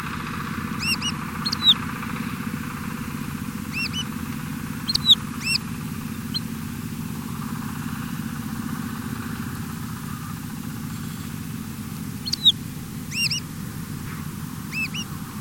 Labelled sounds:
White-rumped Snowfinch (Onychostruthus taczanowskii)
- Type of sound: call, song
- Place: Tibetan Plateau, Sichuan, China
- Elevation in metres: 3500
- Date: 2015-06-01 09:30